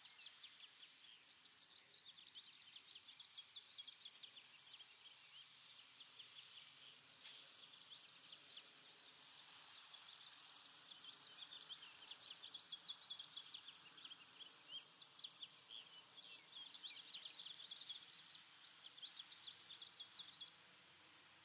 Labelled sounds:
Grasshopper Sparrow (Ammodramus savannarum)
- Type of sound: song